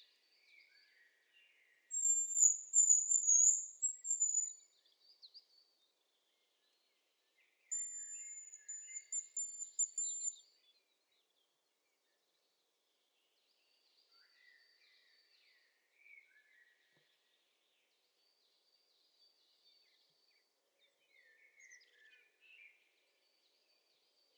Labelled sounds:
Hazel Grouse (Tetrastes bonasia)
- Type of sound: song